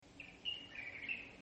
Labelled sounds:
Light-vented Bulbul (Pycnonotus sinensis)